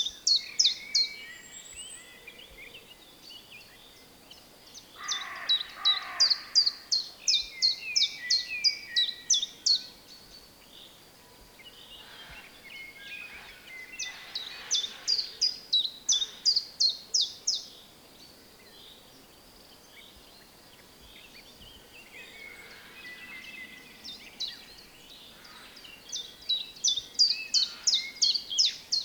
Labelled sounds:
Common Chiffchaff (Phylloscopus collybita)
- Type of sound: song